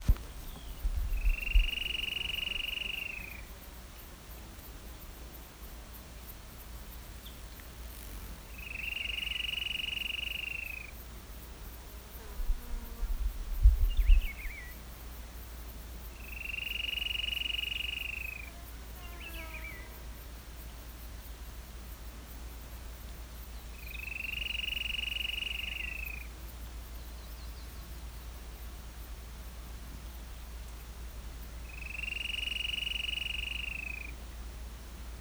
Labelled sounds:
Caatinga Antwren (Herpsilochmus sellowi)
- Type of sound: song
- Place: Saloá, Pernambuco, Brazil
- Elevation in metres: 1000
- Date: 2022-10-26 11:45
- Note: The recording was amplified in 18dB and then compressed from a native .wav format. The bird was recorded in a transitional vegetation zone between Atlantic Forest and Caatinga